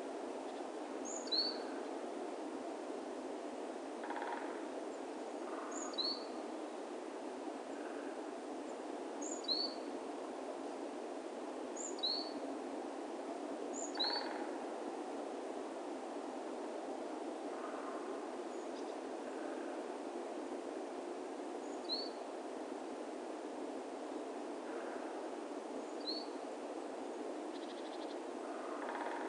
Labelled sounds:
Great Tit (Parus major)
- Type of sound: song